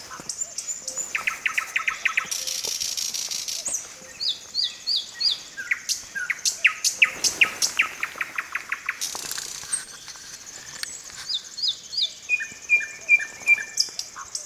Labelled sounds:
Thrush Nightingale (Luscinia luscinia)
- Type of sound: song